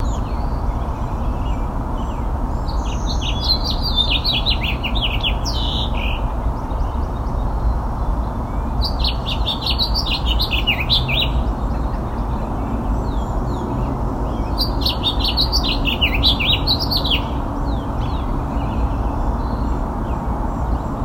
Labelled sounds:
House Finch (Haemorhous mexicanus)
- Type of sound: song
- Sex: male
- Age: adult
- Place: Wedgwood, Seattle, King County, Washington, United States
- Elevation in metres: 100
- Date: 2019-04-22 06:00
- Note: Recorded with Voice Memos on iPhone7, normalized to -3dB and converted to mp3. Beginning and end trimmed to remove noises by the recordist but otherwise no modifications. Bird singing from near the top - 30 to 35 feet - of a blue spruce, had red markings of male